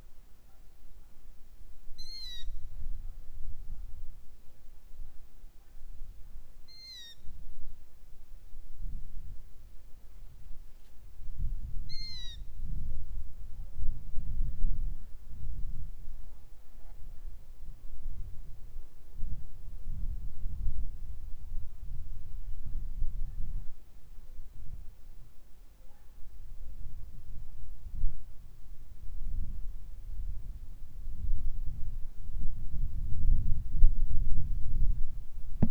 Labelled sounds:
Long-eared Owl (Asio otus)